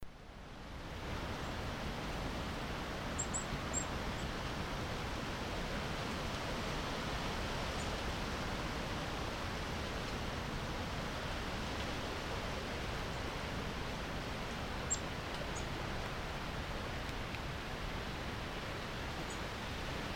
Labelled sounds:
Black-capped Chickadee (Poecile atricapillus)
- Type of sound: call
- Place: Lake Frances, Pondera County, Montana, United States
- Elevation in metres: 1200
- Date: 2015-09-27 15:56